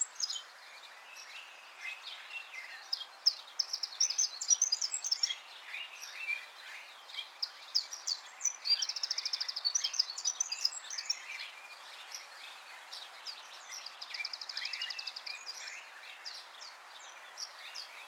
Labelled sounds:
Purple-banded Sunbird (Cinnyris bifasciatus)
- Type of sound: song